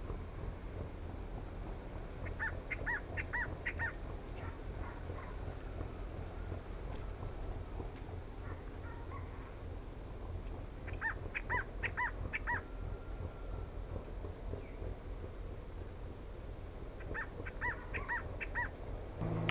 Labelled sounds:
Rio Branco Antbird (Cercomacra carbonaria)
- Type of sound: song